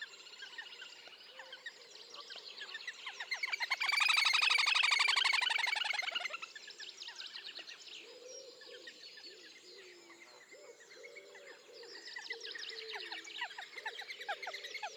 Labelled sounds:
Little Grebe (Tachybaptus ruficollis)